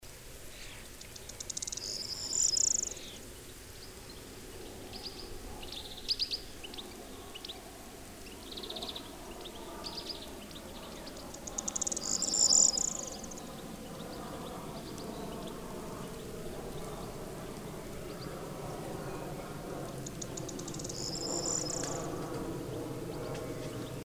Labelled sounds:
Corn Bunting (Emberiza calandra)
- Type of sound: song
- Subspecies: calandra
- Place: vineyards between Vallcarca and Garraf, Garraf Massif, Catalunya, Spain
- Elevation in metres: 190
- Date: 2012-05-26 13:40
- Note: Bird singing from shrub. Different bird from other Corn Bunting recording of same date/location